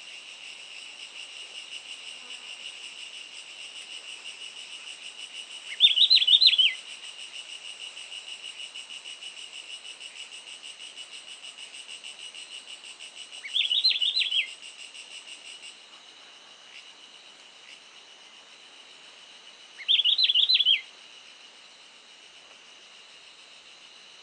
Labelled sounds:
Chin Hills Wren-Babbler (Spelaeornis oatesi)
- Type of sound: song